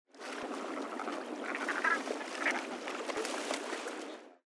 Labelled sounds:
Southern Royal Albatross (Diomedea epomophora)
- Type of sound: call
- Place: Stewart Island, Southland, New Zealand
- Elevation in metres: 0
- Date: 2016-11-11 12:00
- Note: Aggressive vocalizations from an individual (probably same as in XC343600) tussling with other Thalassarche albatrosses for chum off boat on ocean within sight of land